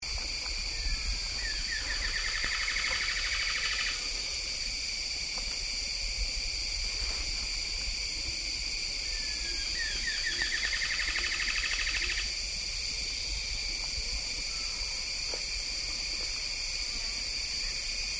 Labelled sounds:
Common Paradise Kingfisher (Tanysiptera galatea)
- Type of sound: song
- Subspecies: minor
- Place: hunting camp at Elevala River, Kiunga, Western Province, Papua New Guinea
- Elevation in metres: 40
- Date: 1996-08-05